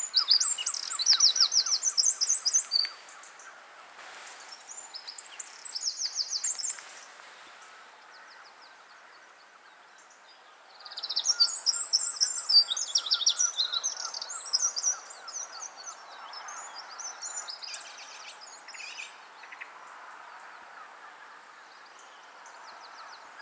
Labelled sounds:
Eurasian Wren (Troglodytes troglodytes)
- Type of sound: song